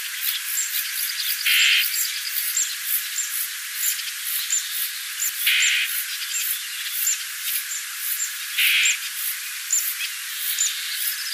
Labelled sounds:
Common Whitethroat (Curruca communis)
- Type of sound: call